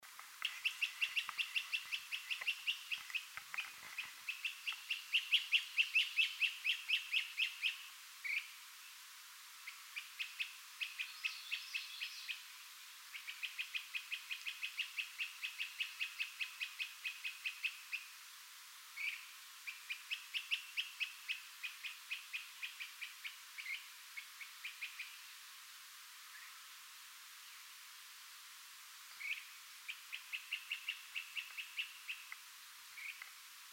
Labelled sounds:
Great Crested Flycatcher (Myiarchus crinitus)
- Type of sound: call
- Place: Indian Springs Metropark, Oakland County, Michigan, United States
- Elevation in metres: 300
- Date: 2016-06-03 10:30